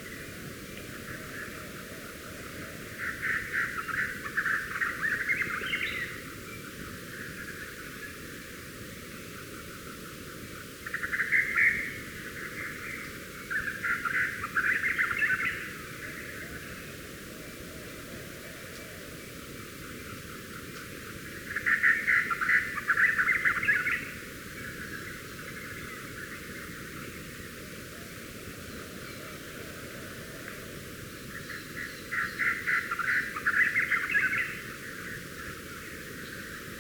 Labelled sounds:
Little Greenbul (Eurillas virens)